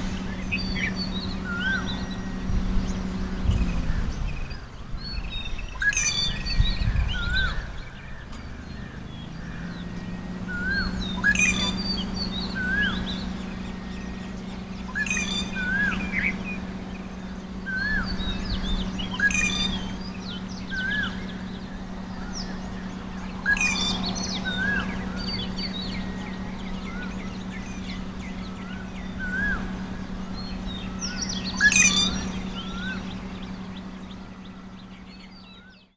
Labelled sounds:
Rufous Treepie (Dendrocitta vagabunda)
- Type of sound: call